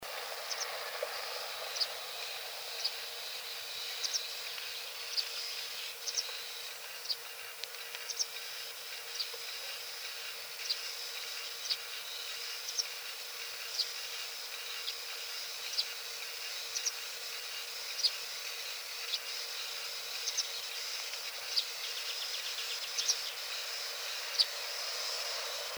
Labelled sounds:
White Wagtail (Motacilla alba)
- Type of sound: call
- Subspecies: alba
- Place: Muehlweig near Baiersdorf, Germany
- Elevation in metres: 315